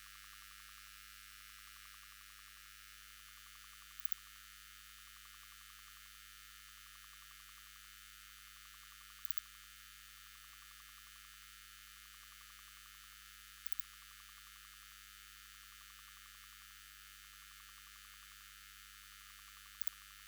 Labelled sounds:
Dodecanese Bright Bush-cricket (Poecilimon deplanatus)